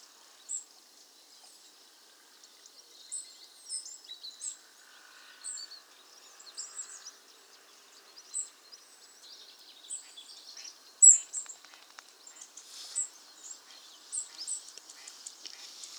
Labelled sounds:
Common Firecrest (Regulus ignicapilla)